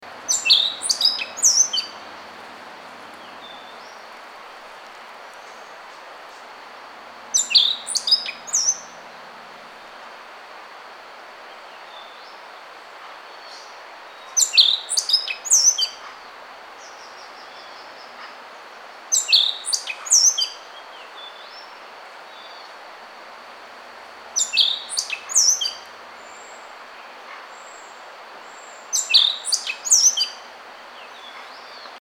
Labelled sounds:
Orange-billed Nightingale-Thrush (Catharus aurantiirostris)
- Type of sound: song
- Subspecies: melpomene
- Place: near La Concordia, Chiapas, Mexico
- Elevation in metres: 700
- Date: 2015-03-13 06:56
- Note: Same bird as XC256140 in response to playback